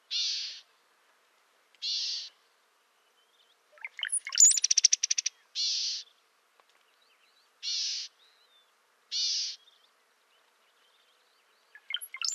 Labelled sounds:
Black-tailed Gnatcatcher (Polioptila melanura)
- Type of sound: scold